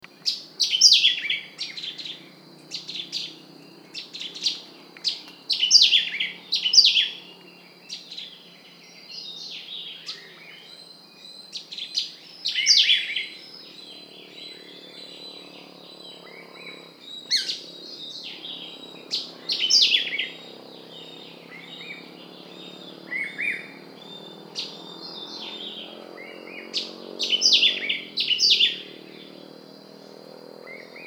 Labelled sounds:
Russet-capped Tesia (Tesia everetti)
- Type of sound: song
- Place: FLores: near Puarlolo Telecom Station, Indonesia
- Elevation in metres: 950
- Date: 2012-08-13 08:30
- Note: Same bird as on XC121834